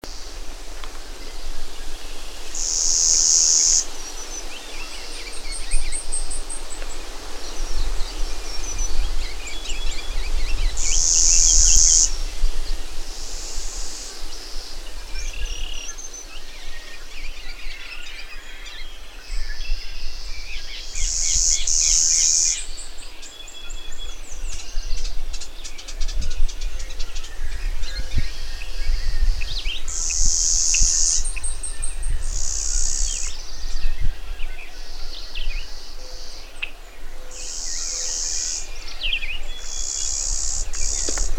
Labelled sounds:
Clay-colored Sparrow (Spizella pallida)
- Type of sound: song
- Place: 3 km south of Fishing Lake, SK, Canada
- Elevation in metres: 3
- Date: 2013-05-25 06:32